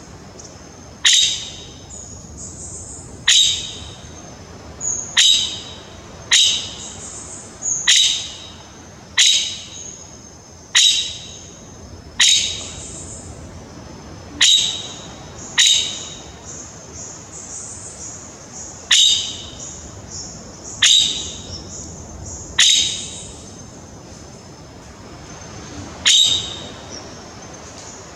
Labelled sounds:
Palawan Peacock-Pheasant (Polyplectron napoleonis)
- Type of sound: call